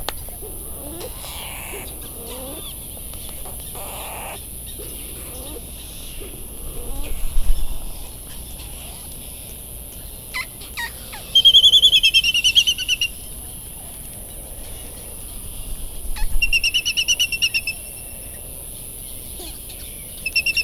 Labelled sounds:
Bonin Petrel (Pterodroma hypoleuca)